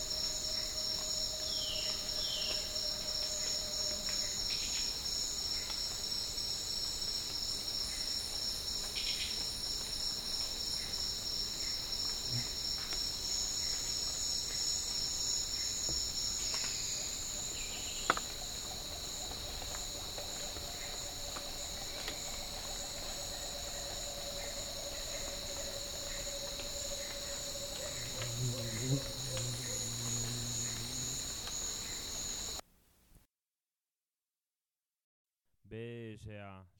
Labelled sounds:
Striated Antthrush (Chamaeza nobilis)